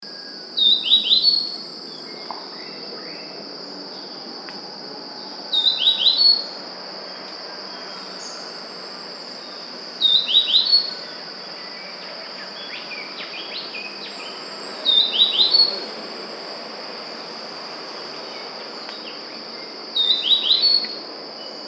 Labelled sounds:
Grey-headed Canary-flycatcher (Culicicapa ceylonensis)
- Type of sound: song
- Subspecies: connectens
- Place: Km 70, Lewa-Waikabubak Hwy, Sumba, Indonesia
- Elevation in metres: 500
- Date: 2012-08-11 06:15
- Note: Location is approximate. Same bird as on XC115271